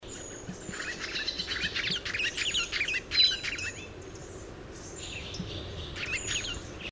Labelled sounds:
Hepatic Tanager (Piranga hepatica)
- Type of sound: call
- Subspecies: hepatica
- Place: Mesa de Arturo area, above Urique, Chihuahua, Mexico
- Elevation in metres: 1900
- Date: 2013-08-12 11:10
- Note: excited interaction chatter